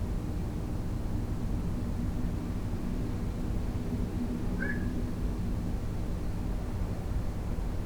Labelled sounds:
Black-crowned Night Heron (Nycticorax nycticorax)
- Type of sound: nocturnal flight call
- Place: Yzeure, Allier, Auvergne-Rhône-Alpes, France
- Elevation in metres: 240
- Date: 2021-05-09 03:30